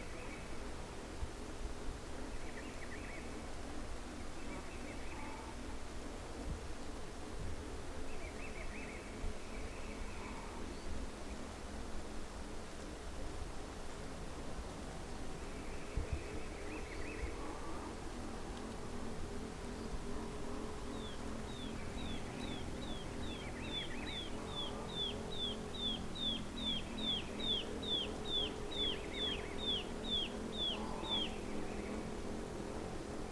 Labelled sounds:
Crescent-chested Puffbird (Malacoptila striata)
- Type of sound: song